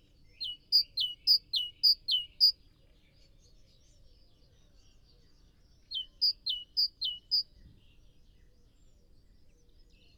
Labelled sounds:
Great Tit (Parus major)
- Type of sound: call